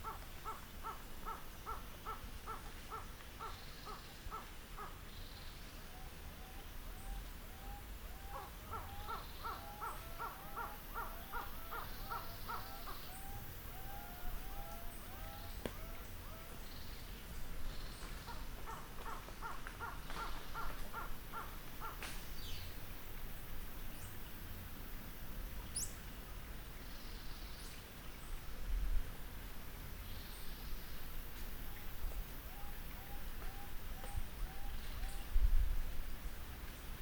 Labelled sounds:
Slaty-tailed Trogon (Trogon massena)
- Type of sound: song